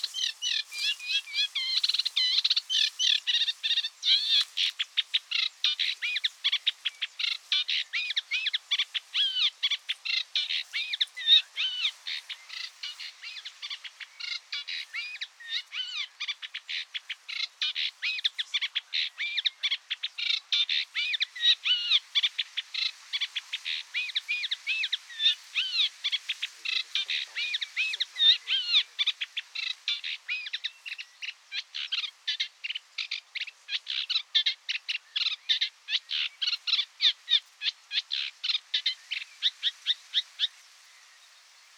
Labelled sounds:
Eurasian Reed Warbler (Acrocephalus scirpaceus)
- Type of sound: song
- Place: Arrondissement de Bernay (near Conteville), Eure, Normandie, France
- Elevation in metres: 0
- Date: 2021-06-23 18:52